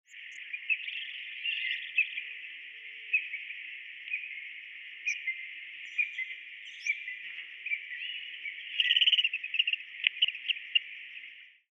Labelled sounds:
Great Rufous Woodcreeper (Xiphocolaptes major)
- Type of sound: song
- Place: North-east of Taco Pozo, Chaco, Argentina
- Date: 2013-10-22 17:00